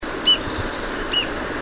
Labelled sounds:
Creamy-crested Spinetail (Cranioleuca albicapilla)
- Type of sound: call
- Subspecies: albicapilla
- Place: Acobamba 11°46'S - 74°47'W, Huancayo, Peru
- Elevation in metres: 2318
- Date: 2007-05-25